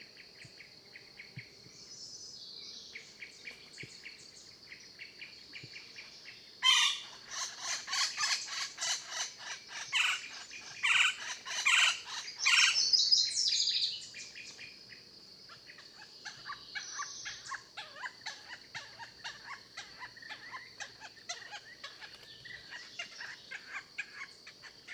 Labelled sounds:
Gila Woodpecker (Melanerpes uropygialis)